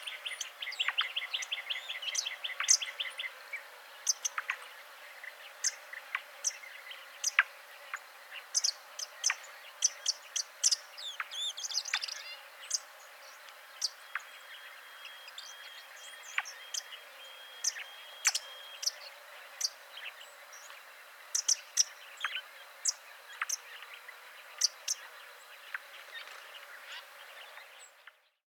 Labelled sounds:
Purple-backed Fairywren (Malurus assimilis)